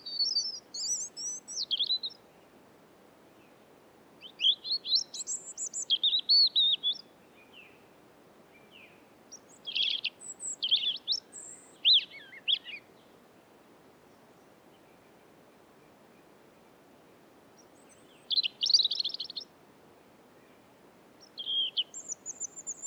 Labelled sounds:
European Robin (Erithacus rubecula)
- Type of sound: song